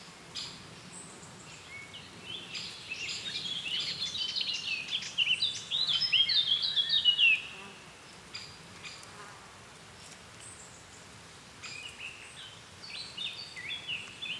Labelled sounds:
Eurasian Blackcap (Sylvia atricapilla)
- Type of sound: song